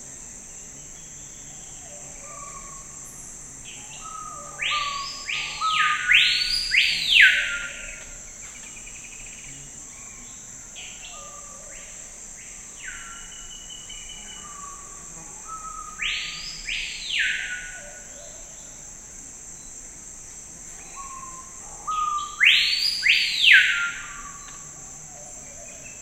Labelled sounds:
Screaming Piha (Lipaugus vociferans)
- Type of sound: song